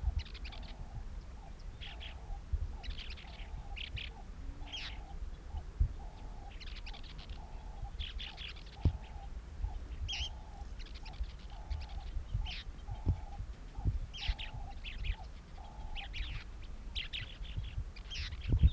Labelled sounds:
South African Cliff Swallow (Petrochelidon spilodera)
- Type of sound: call